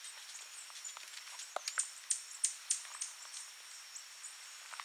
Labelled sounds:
Jamaican Mango (Anthracothorax mango)
- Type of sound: flight call
- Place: Ecclesdown Road, Portland Parish, Jamaica
- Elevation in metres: 140
- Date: 2018-07-13 07:30